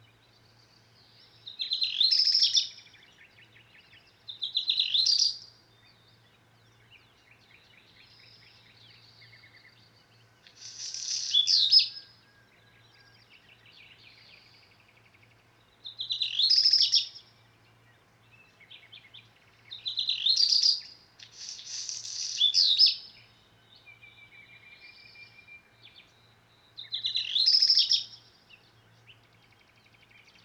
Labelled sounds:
Black Redstart (Phoenicurus ochruros)
- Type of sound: song